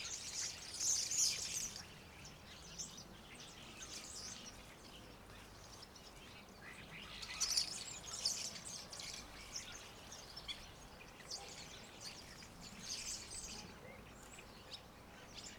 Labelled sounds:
Common Starling (Sturnus vulgaris)
- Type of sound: call